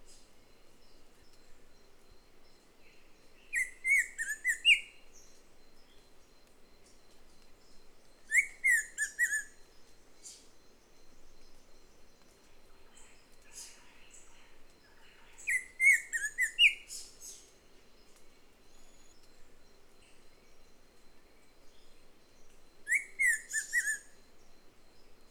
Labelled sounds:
Black-throated Grosbeak (Saltator fuliginosus)
- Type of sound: song